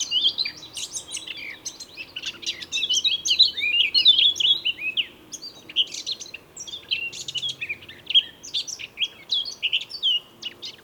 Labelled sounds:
Eurasian Blackcap (Sylvia atricapilla)